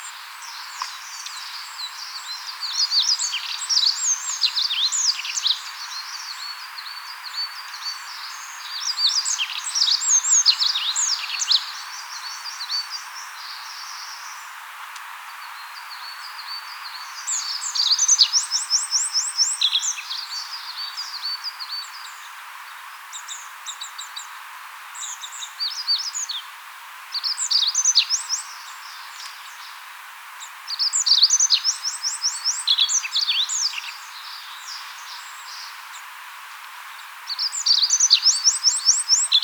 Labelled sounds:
Olive-backed Pipit (Anthus hodgsoni)
- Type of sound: song
- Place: Baikal Ringing Station, Tankhoy, Irkutsk, Russian Federation
- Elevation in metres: 440
- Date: 2018-05-18 07:41